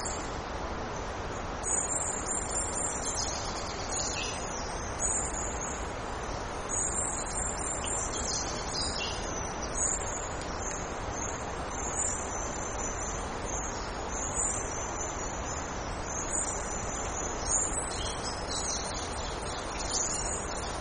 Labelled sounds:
Ochre-breasted Tanager (Chlorothraupis stolzmanni)